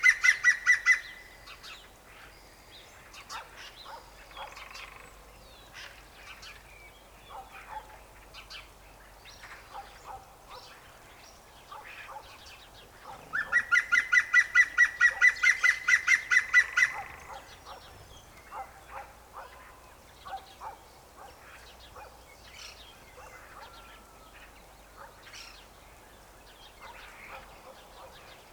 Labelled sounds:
European Green Woodpecker (Picus viridis)
- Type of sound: song